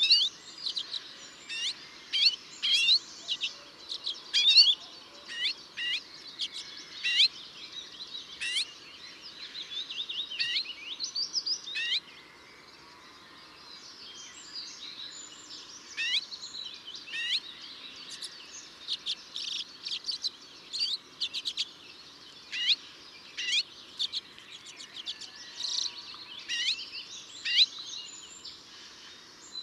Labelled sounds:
Lesser Redpoll (Acanthis cabaret)
- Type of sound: call